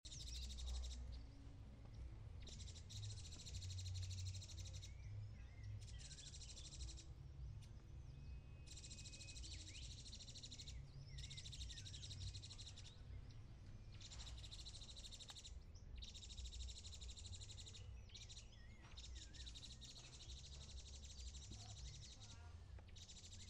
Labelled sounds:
Vinous-throated Parrotbill (Sinosuthora webbiana)
- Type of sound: call
- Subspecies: suffusa
- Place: hill park above Pingwu, Sichuan, China
- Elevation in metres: 1400
- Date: 2016-05-31 16:30
- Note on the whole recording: Two or three birds calling in roadside shrubbery